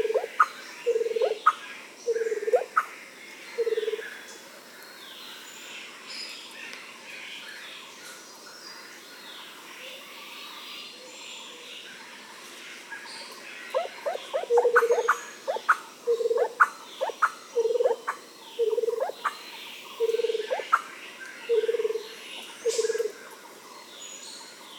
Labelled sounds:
Black Laughingthrush (Melanocichla lugubris)
- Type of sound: song